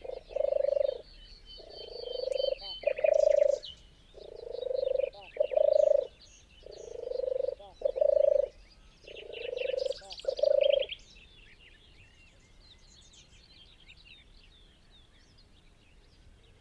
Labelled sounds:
European Turtle Dove (Streptopelia turtur)
- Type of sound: song